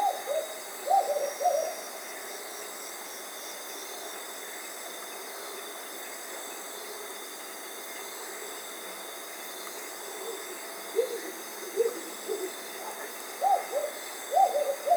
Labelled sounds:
African Wood Owl (Strix woodfordii)